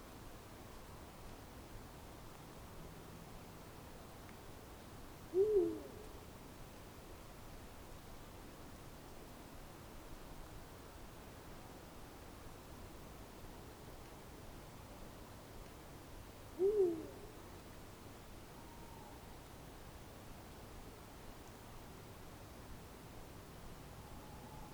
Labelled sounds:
Eurasian Eagle-Owl (Bubo bubo)
- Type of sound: song